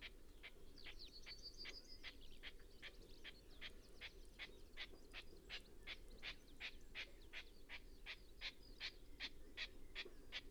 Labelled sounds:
Red-legged Partridge (Alectoris rufa)
- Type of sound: call